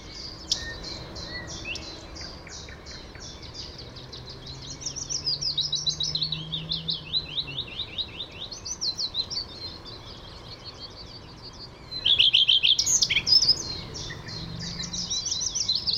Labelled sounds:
Common Redstart (Phoenicurus phoenicurus)
- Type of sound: song